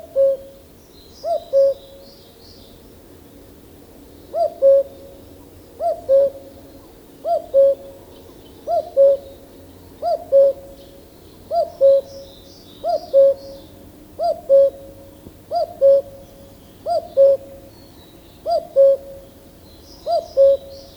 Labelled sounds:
Common Cuckoo (Cuculus canorus)
- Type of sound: song